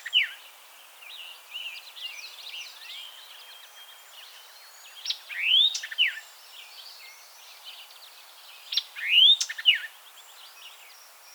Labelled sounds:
White-eyed Vireo (Vireo griseus)
- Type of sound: song